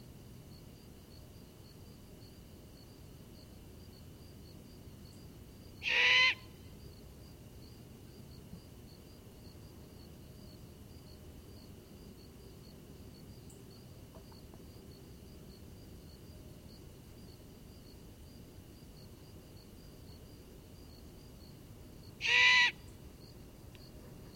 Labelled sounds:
Great Horned Owl (Bubo virginianus)
- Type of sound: begging call